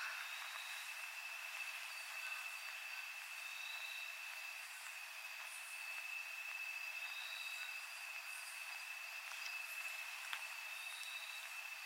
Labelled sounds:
Brown Fish Owl (Ketupa zeylonensis)
- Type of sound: song